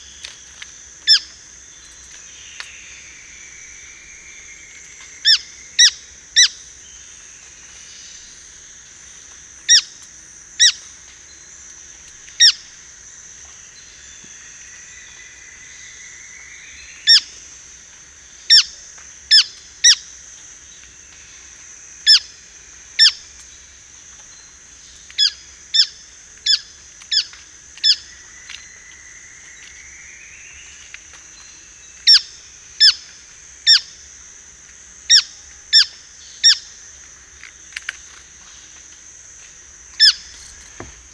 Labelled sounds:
White-flanked Antwren (Myrmotherula axillaris)
- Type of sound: call